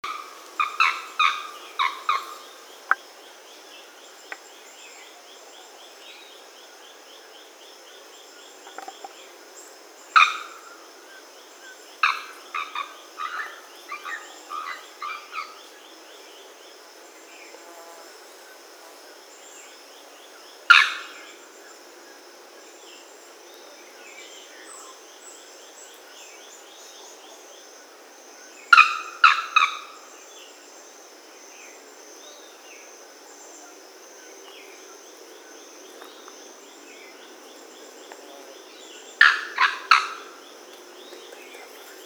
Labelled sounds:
Bearded Bellbird (Procnias averano)
- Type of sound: call
- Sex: male
- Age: juvenile
- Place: Marituba, Pará, Brazil
- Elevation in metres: 10
- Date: 2016-09-11 08:00
- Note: Probably scape or releasing. Second growth vegetation in Refugio da Vida Silvestre Metrópoles da Amazônia, Marituba. Answer to playback. Bird briefly seen flying from one tree to another. Record slightly filtered